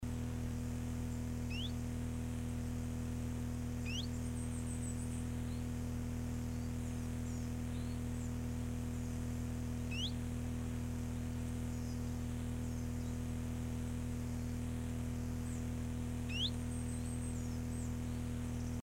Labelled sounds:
Common Chiffchaff (Phylloscopus collybita)
- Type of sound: alarm call
- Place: Skolivs'kyi district, L'vivs'ka oblast, Ukraine
- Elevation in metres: 460
- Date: 1994-09-03 14:30